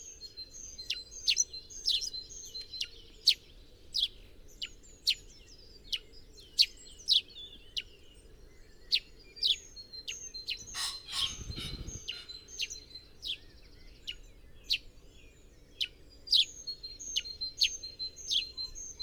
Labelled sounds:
Eurasian Tree Sparrow (Passer montanus)
- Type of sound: call
- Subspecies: montanus
- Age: adult
- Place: Ryedale District, (near Helperthorpe), North Yorkshire, England, United Kingdom
- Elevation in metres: 80
- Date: 2020-05-02 05:10